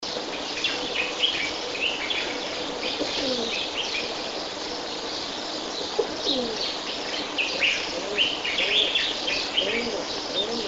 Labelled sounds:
Rock Dove (Columba livia)
- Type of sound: call
- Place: Marakesh, Morocco
- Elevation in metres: 100
- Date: 2008-09-11
- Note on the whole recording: This bird was sitting on the veranda of my hotel room